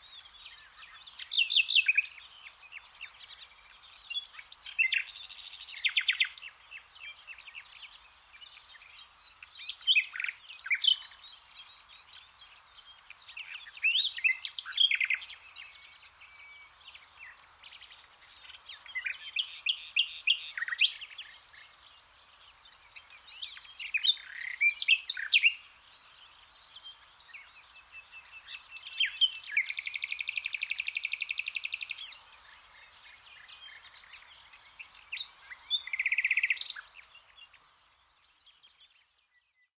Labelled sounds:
Common Nightingale (Luscinia megarhynchos)
- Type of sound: song